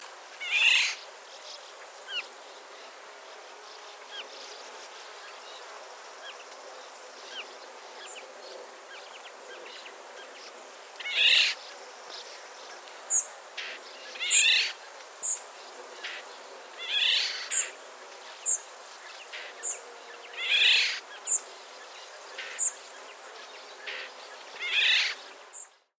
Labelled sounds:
Eurasian Golden Oriole (Oriolus oriolus)
- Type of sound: call
- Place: Ins, Erlach, Bern, Switzerland
- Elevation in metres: 460
- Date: 2017-07-30 09:45